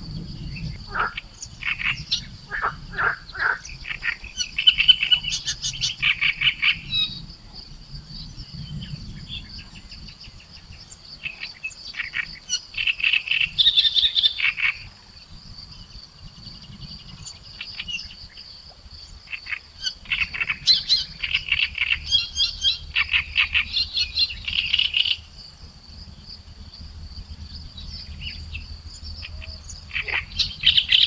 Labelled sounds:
Great Reed Warbler (Acrocephalus arundinaceus)
- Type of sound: song